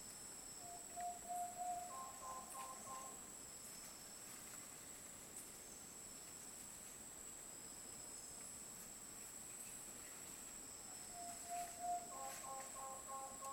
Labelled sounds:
Thrush-like Antpitta (Myrmothera campanisona)
- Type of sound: song